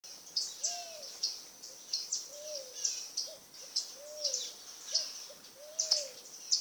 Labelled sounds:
Pale-vented Pigeon (Patagioenas cayennensis)
- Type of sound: call
- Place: El Cortijo del Lago, Santa Cruz de Yojoa, Cortés, Honduras
- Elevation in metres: 650
- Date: 2015-02-08 12:30